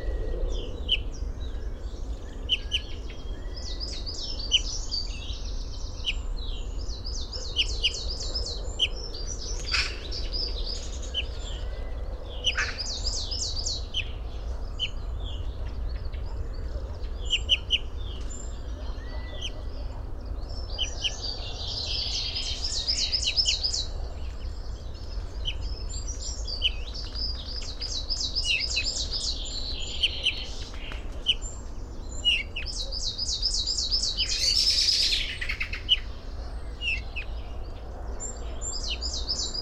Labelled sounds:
Eurasian Bullfinch (Pyrrhula pyrrhula)
- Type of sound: call